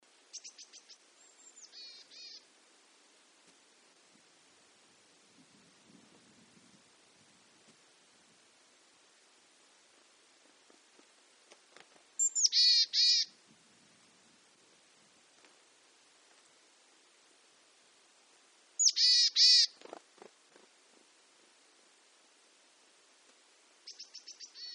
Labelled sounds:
Boreal Chickadee (Poecile hudsonicus)
- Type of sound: call
- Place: Tanada Lake, Wrangell - St. Elias National Park, Alaska, United States
- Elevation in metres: 900
- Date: 2015-04-06 12:29